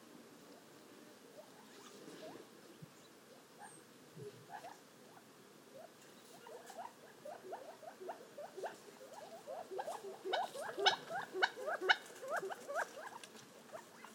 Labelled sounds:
Gambel's Quail (Callipepla gambelii)
- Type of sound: call